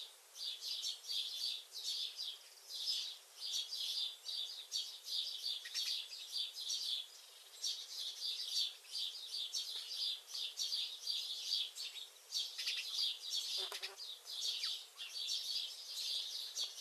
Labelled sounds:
House Sparrow (Passer domesticus)